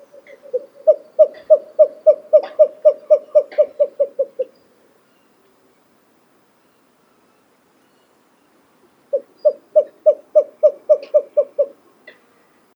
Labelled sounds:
Malagasy Coucal (Centropus toulou)
- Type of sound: song